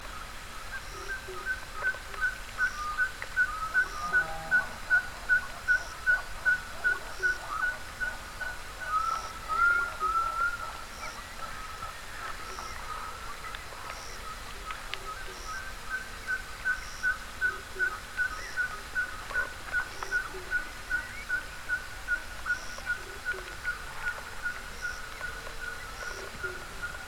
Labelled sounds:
Ferruginous Pygmy Owl (Glaucidium brasilianum)
- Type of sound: ID certainty 100%. (Archiv. tape 378 side B track 9 seq. A)